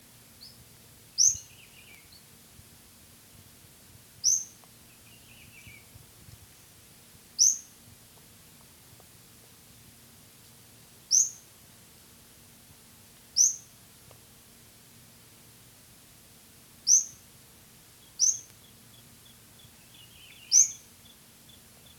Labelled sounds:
Yellow-olive Flatbill (Tolmomyias sulphurescens)
- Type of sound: call
- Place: Boa Nova dry area, Bahia, Brazil
- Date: 2004-02-04 08:30
- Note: ID certainty 80%. (Archiv. tape 307 side A track 1 seq. A)